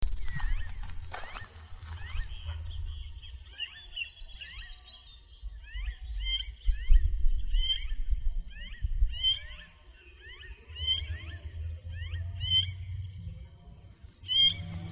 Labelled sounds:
Rufous-capped Antshrike (Thamnophilus ruficapillus)
- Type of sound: alarm call
- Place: Brotas, São Paulo, Brazil
- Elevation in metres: 650
- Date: 2018-09-20 07:30